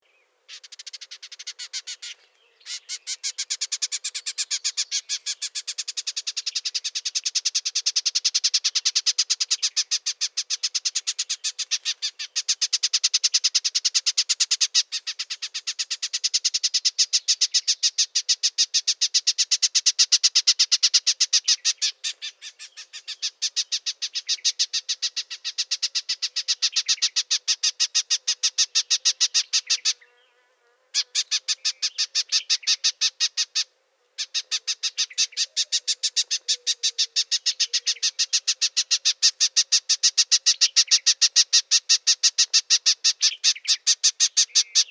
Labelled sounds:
White-eyed Vireo (Vireo griseus)
- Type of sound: call
- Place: near Rocksprings, Edwards Co., Texas, United States
- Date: 2009-05-29 18:30
- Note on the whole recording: scolding call from a very agitated bird; I suspect I was near a nest or young